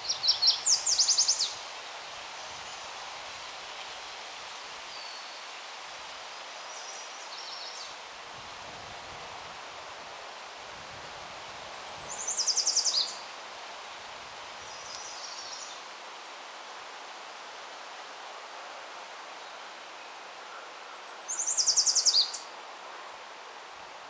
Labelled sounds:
American Yellow Warbler (Setophaga aestiva)
- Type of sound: song